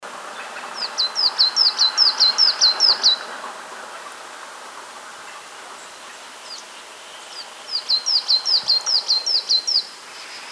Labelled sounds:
Coal Tit (Periparus ater)
- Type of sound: song
- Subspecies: aemodius
- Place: Chele La, Haa, Bhutan
- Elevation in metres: 3800
- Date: 2019-11-18 06:36